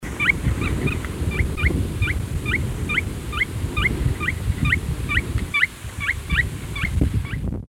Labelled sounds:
Rufous-bellied Seedsnipe (Attagis gayi)
- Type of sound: flight call
- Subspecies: latreillii
- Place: Chimborazo: Volcán Chimborazo, Ecuador
- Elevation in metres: 4200
- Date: 1992-11-17 9:30